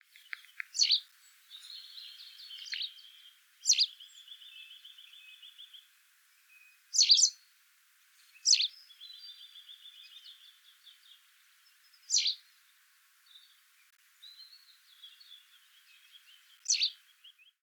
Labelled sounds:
White Wagtail (Motacilla alba)
- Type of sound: call
- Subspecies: alba
- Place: Schaumburg (near Pollhagen), Detmold, Niedersachsen, Germany
- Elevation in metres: 60
- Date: 2021-03-28 11:20